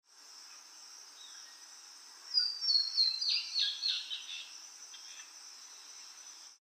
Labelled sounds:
Green-and-rufous Kingfisher (Chloroceryle inda)
- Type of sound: song
- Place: ARCC, Madre de Dios, Peru
- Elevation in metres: 240
- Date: 2013-03-04 17:02